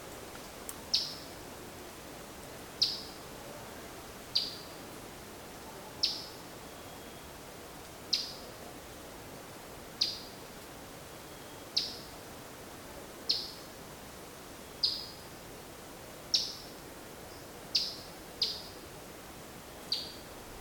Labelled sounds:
Kentucky Warbler (Geothlypis formosa)
- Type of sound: call
- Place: Tikal, Peten, Guatemala
- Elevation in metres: 300
- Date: 2016-12-18 12:00